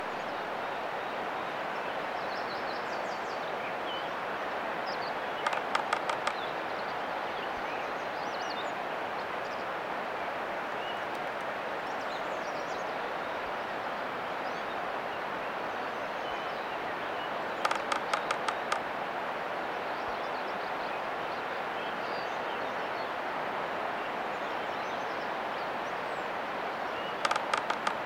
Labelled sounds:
Red-naped Sapsucker (Sphyrapicus nuchalis)
- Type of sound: drumming
- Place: Thomas Creek Trail, Elko County, Nevada, United States
- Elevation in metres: 2400
- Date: 2016-06-29 06:00